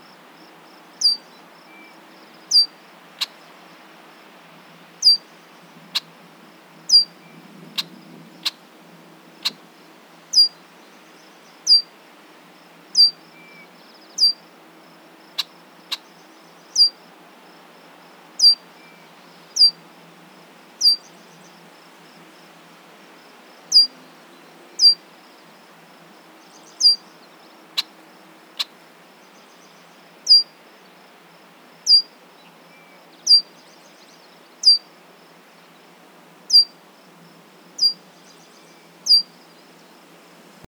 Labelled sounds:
Red-winged Blackbird (Agelaius phoeniceus)
- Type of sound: alarm call